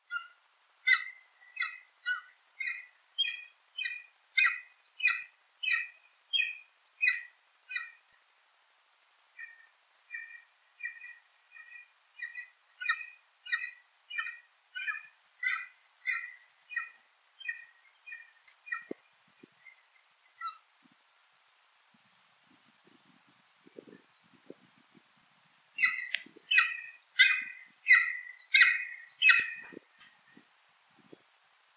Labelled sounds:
Golden Eagle (Aquila chrysaetos)
- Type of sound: flight call
- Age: juvenile
- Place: Saint-Julien, Var, Provence-Alpes-Côte d'Azur, France
- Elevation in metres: 480
- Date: 2020-11-27 17:00